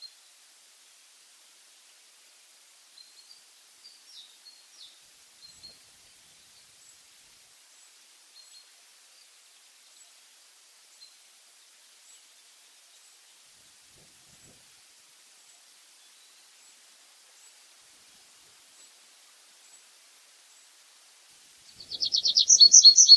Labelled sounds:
Tree Pipit (Anthus trivialis)
- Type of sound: song